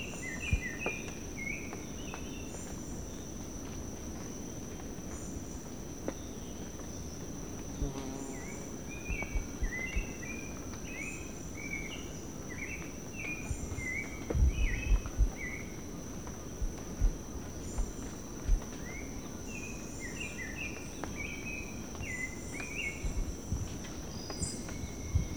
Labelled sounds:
Pale-vented Thrush (Turdus obsoletus)
- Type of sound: song